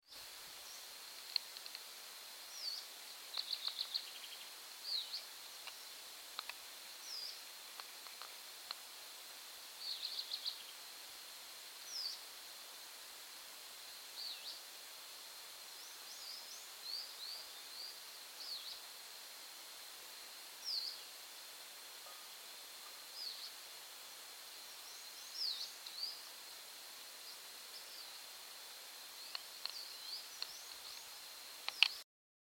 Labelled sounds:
Greenish Elaenia (Myiopagis viridicata)
- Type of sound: song
- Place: Belo Oriente, Minas Gerais, Brazil
- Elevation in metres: 260
- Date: 2014-03-21 10:00